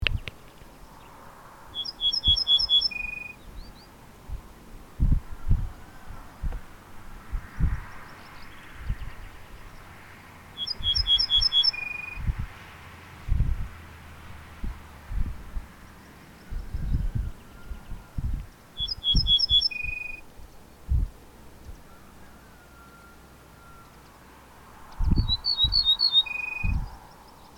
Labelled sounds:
Ortolan Bunting (Emberiza hortulana)
- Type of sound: song
- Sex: male
- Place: Gmina Iłża (near Starosiedlice), radomski, mazowieckie, Poland
- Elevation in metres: 220
- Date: 2015-05-31 10:00